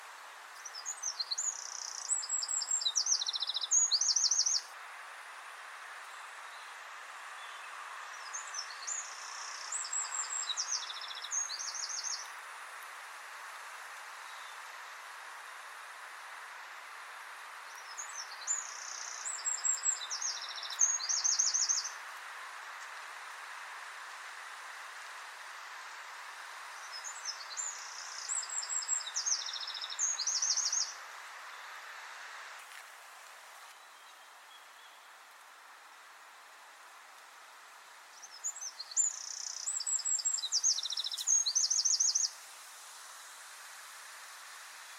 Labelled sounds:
Eurasian Wren (Troglodytes troglodytes)
- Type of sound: song
- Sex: male
- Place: Litoral de Moledo (near Vila Praia de Âncora), Caminha, Viana do Castelo, Portugal
- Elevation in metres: 10
- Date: 2021-06-11 19:02